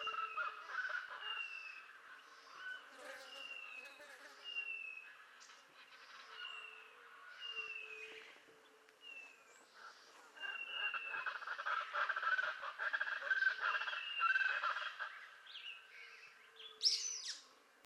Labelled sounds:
Sulphur-bellied Flycatcher (Myiodynastes luteiventris)
- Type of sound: call